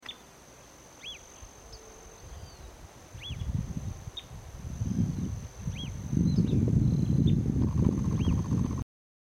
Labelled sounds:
Lesser Elaenia (Elaenia chiriquensis)
- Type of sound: song
- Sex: male
- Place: Fazenda Campo Alegre, Palmas, Paraná, Brazil
- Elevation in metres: 1236
- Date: 2017-01-26 11:00